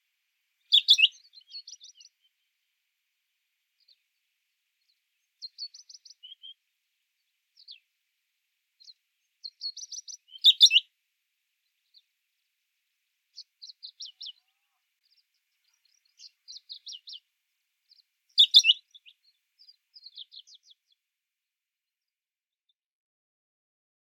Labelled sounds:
Stubble Quail (Coturnix pectoralis)
- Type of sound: call